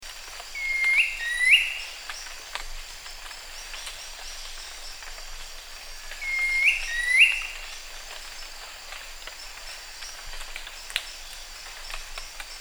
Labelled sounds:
Long-tailed Woodcreeper (Deconychura longicauda)
- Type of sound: canto
- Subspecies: pallida
- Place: Fazenda Santa Carmen - MD, Porto Velho-RO, Rondônia, Brazil
- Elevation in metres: 140
- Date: 2015-11-05 06:50